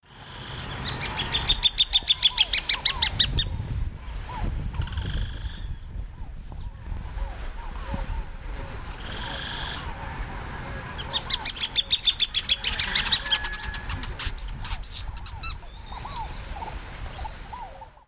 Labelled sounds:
Plain Thornbird (Phacellodomus inornatus)
- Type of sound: song
- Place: Los Llanos, Apure, Venezuela
- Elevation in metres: 90
- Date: 2007-03-27 00:00